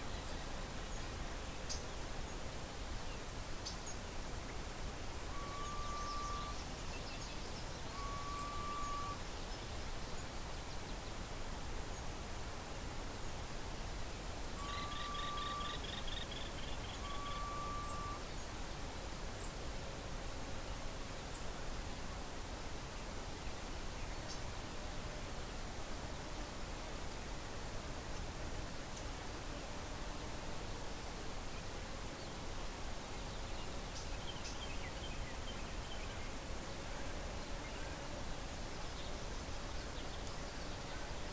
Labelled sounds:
Green-breasted Bushshrike (Malaconotus gladiator)
- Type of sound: song